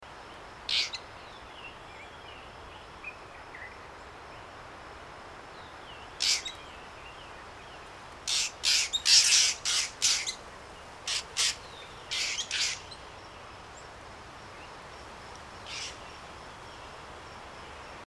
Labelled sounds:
Fork-tailed Drongo (Dicrurus adsimilis)
- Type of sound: alarm call
- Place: Lazy J Ranch, Lusaka, Zambia
- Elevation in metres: 1300
- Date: 2023-11-11
- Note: Mobbing little sparrowhawk